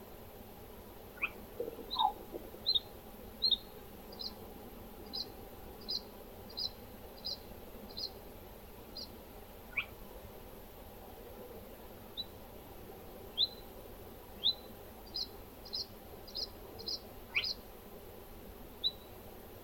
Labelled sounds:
Bluethroat (Luscinia svecica)
- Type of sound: song